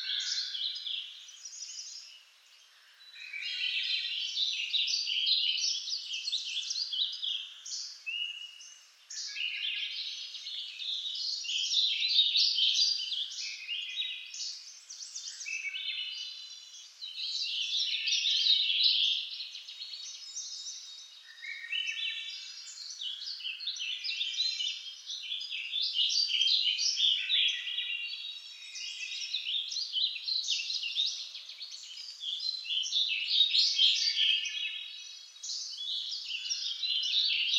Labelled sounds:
Warbling Vireo (Vireo gilvus)
- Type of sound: song